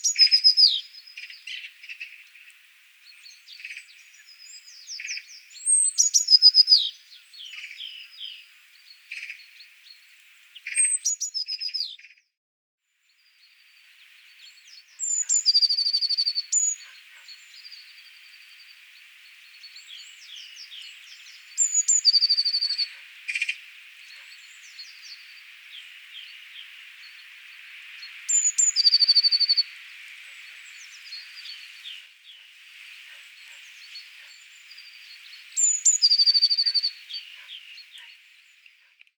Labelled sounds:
Eurasian Blue Tit (Cyanistes caeruleus)